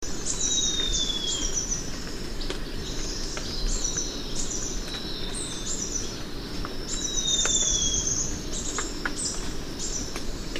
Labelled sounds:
Eyebrowed Wren-Babbler (Napothera epilepidota)
- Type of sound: song
- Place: Yingkiong, Arunachal Pradesh, India
- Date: 2006-03-26